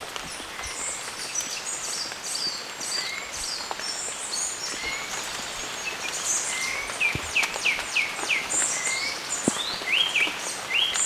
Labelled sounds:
Ochre-breasted Tanager (Chlorothraupis stolzmanni)
- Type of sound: song
- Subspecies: dugandi
- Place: Reserva Natural río Ñambí, Vereda el Barro, Altaquer, Barbacoas, Nariño., Colombia
- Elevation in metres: 1100
- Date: 2014-01-30 06:40
- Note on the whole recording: Distance: 15 m to mic. ID accurancy: 100%. Habitat: Subcanopy of low montane rain forest. Code: NAMBI _1533. TASCAM DR 100 MKII with Sennheiser ME 66